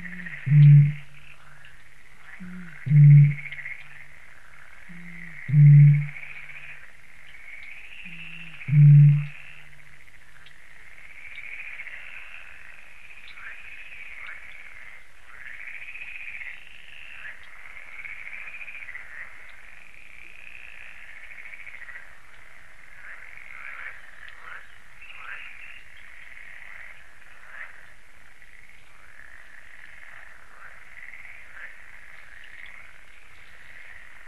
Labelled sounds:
Eurasian Bittern (Botaurus stellaris)
- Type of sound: song